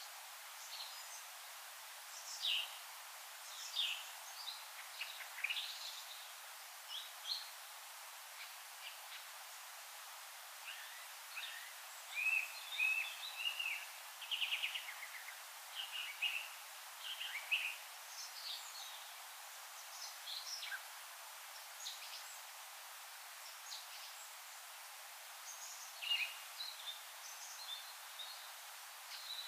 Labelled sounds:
Song Thrush (Turdus philomelos)